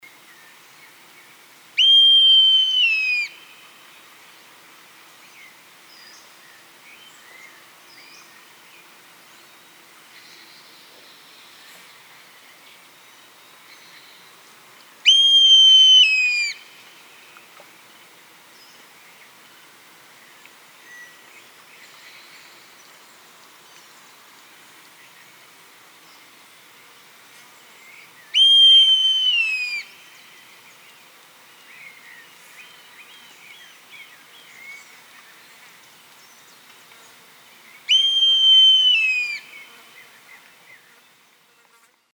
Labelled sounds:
Grey-lined Hawk (Buteo nitidus)
- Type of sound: call
- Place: Brazil Barbalha, CE. Arajara Park, Brazil
- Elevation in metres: 725
- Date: 2001-11-13 16:27